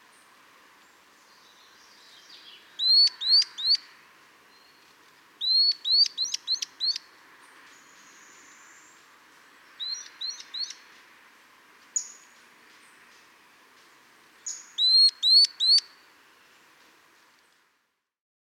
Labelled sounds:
Brown-capped Tyrannulet (Ornithion brunneicapillus)
- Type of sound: call